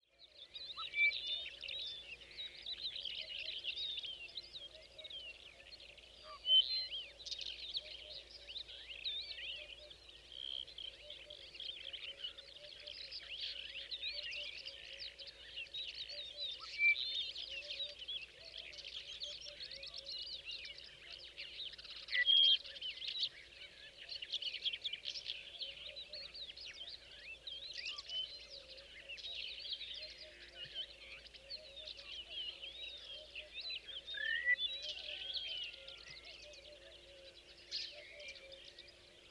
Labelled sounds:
Dupont's Lark (Chersophilus duponti)
- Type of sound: call
- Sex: male
- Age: adult
- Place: Páramos del Duratón (near Burgomillodo), Segovia, Castilla y León, Spain
- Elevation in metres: 1000
- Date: 2022-05-06 07:00
- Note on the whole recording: Singing from ground at dawn